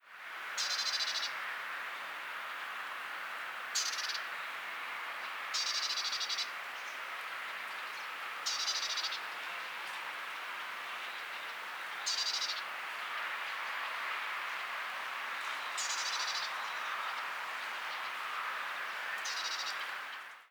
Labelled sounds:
Desert Whitethroat (Curruca minula)
- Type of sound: call
- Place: Minab, Hormozgan Province, Iran
- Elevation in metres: 40
- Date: 2019-12-04 07:00